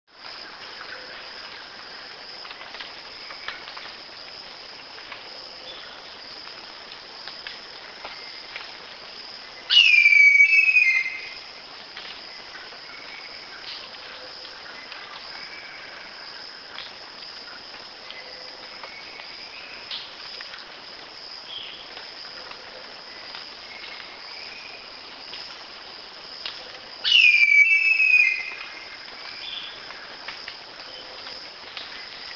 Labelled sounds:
Slate-colored Hawk (Buteogallus schistaceus)
- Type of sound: call
- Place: Pardo River, boundary Serra do Pardo National Park and Terra do Meio Ecological Station., Brazil
- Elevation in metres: 185
- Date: 2009-05-10 07:34